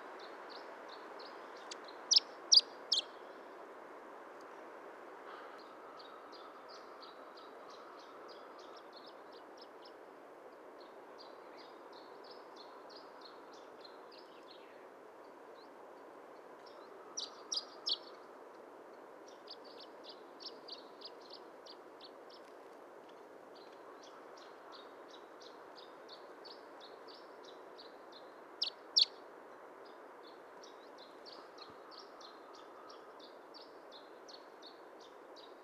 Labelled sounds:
Canary Islands Chiffchaff (Phylloscopus canariensis)